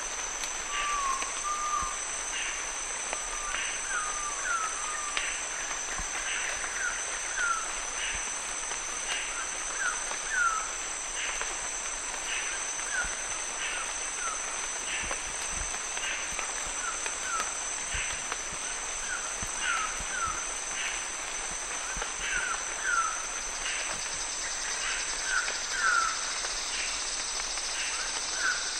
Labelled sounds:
Olive Long-tailed Cuckoo (Cercococcyx olivinus)
- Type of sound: song